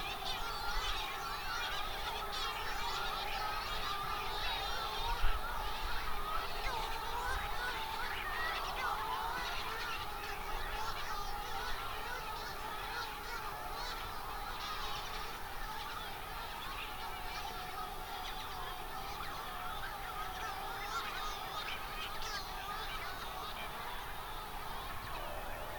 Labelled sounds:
Scopoli's Shearwater (Calonectris diomedea)
- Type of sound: song